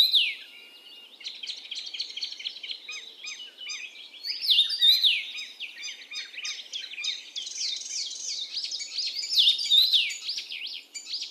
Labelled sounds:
Common Rosefinch (Carpodacus erythrinus)
- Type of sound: song